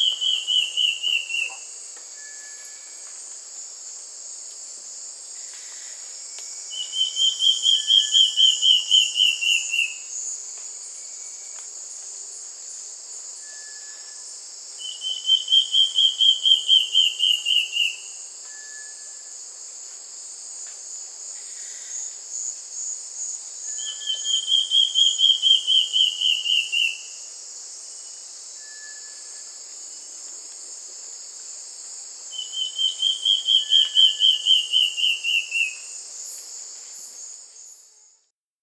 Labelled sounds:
Black-faced Antbird (Myrmoborus myotherinus)
- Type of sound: song